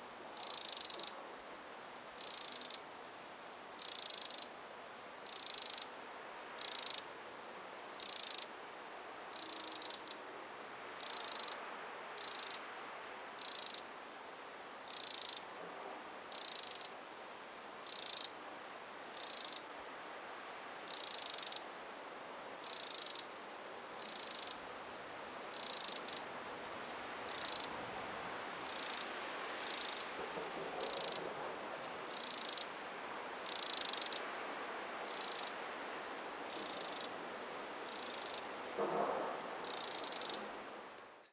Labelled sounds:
Eurasian Wren (Troglodytes troglodytes)
- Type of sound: alarm call